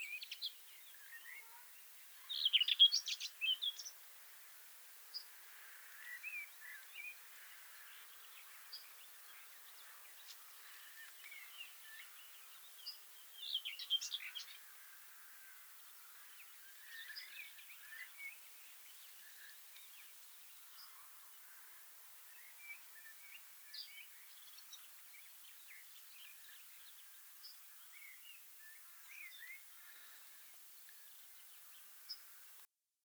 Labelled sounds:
Common Whitethroat (Curruca communis)
- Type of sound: song